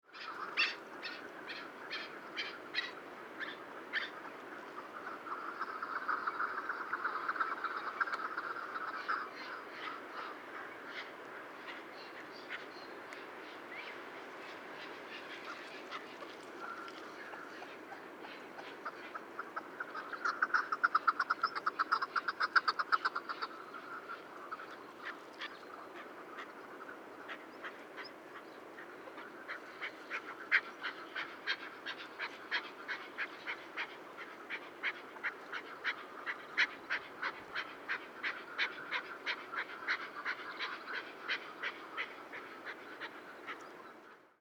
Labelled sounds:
Chukar Partridge (Alectoris chukar)
- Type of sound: call, song
- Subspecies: kurdestanica
- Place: Parvar, Mahdishahr, Mazandaran Province, Iran
- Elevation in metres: 1900
- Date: 2017-04-19 19:00